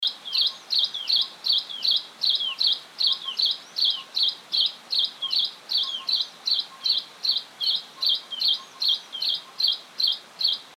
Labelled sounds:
Hill Prinia (Prinia superciliaris)
- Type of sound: call
- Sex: male
- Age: adult
- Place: Liuxi He, Conghua, Guangdong Province, China
- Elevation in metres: 260
- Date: 2010-03-23 10:03